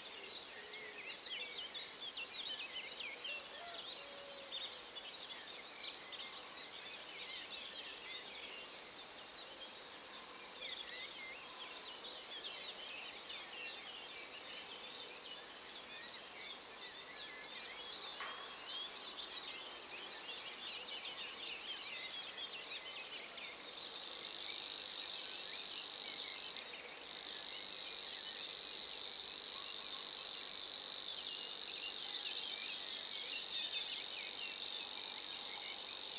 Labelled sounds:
Savi's Warbler (Locustella luscinioides)